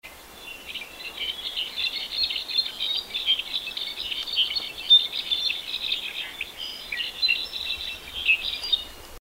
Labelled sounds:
Brown-backed Solitaire (Myadestes occidentalis)
- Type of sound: song
- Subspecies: oberholseri
- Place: Finca Las Nubes, overlook 1, Guatemala
- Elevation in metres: 1600
- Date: 2013-03-06 11:00
- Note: From across a wooded gulley in primary forest